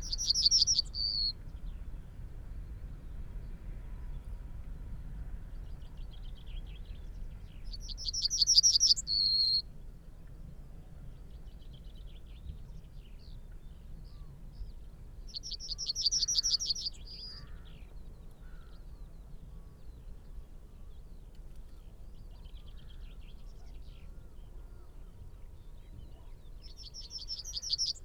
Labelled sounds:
Yellowhammer (Emberiza citrinella)
- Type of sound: song